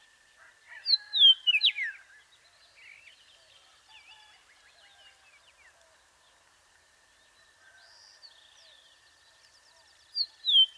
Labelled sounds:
Eastern Meadowlark (Sturnella magna)
- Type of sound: song